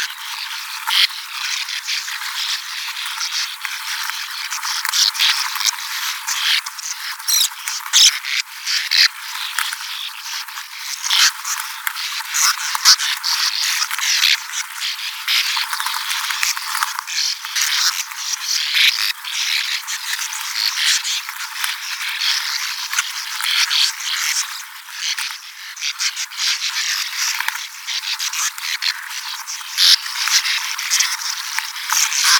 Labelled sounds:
Pale Martin (Riparia diluta)